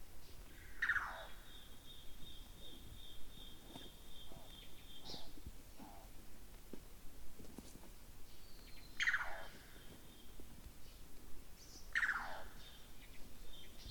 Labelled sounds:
Rwenzori Turaco (Gallirex johnstoni)
- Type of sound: call